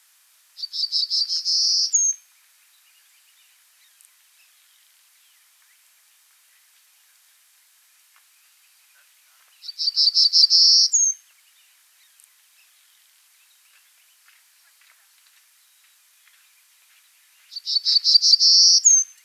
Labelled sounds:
Golden-cheeked Warbler (Setophaga chrysoparia)
- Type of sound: song
- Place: Pedernales Falls State Park Nature Trail, Blanco County, Texas, United States
- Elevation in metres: 280
- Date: 2013-03-24 12:00
- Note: Type A song